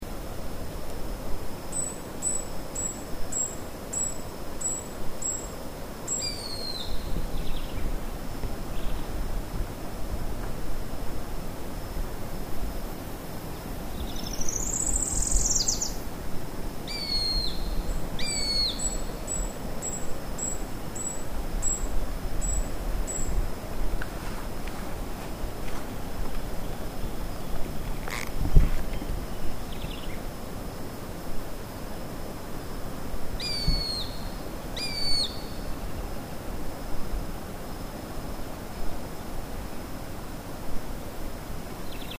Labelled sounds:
Short-tailed Hawk (Buteo brachyurus)
- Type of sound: song
- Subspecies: brachyurus
- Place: Aguas Negras, PN Calilegua, Jujuy, Argentina
- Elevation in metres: 800
- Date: 2013-01-27 10:30